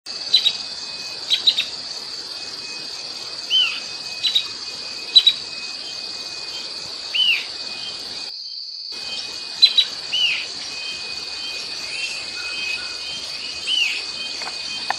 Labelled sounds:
Band-tailed Antbird (Hypocnemoides maculicauda)
- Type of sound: alarm call
- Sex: male
- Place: Poconé, Mato Grosso, Brazil
- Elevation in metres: 120
- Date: 2017-10-18 09:05